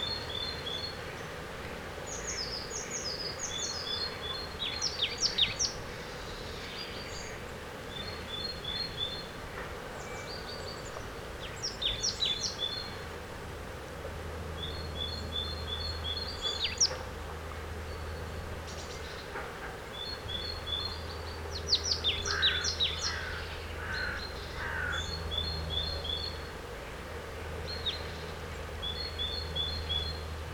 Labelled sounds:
Marsh Tit (Poecile palustris)